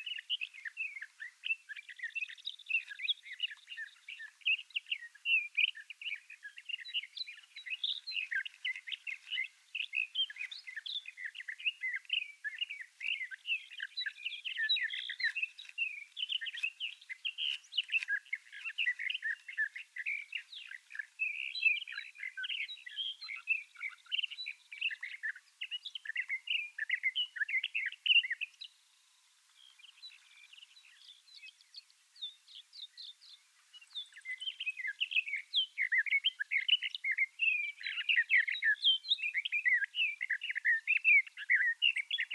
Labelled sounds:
Sage Thrasher (Oreoscoptes montanus)
- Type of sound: song